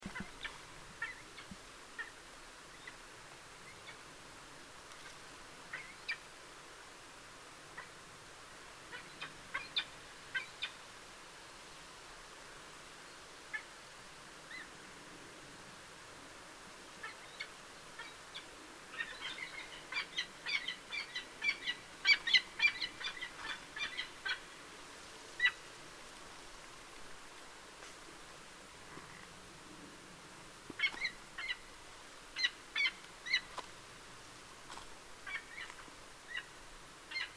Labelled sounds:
Peregrine Falcon (Falco peregrinus)
- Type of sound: call
- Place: Ostra hora, Slovakia
- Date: 2010-10-03 18:00
- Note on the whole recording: begging for food calls, probably beginning with female and after young birds sounds also likie females